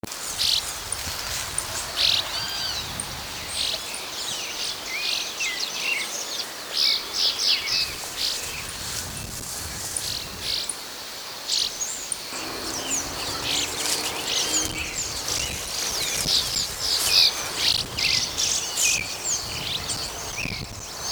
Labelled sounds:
Southern Rough-winged Swallow (Stelgidopteryx ruficollis)
- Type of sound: call
- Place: Campo Mourão, Paraná, Brazil
- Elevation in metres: 650
- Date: 2015-11-05 17:00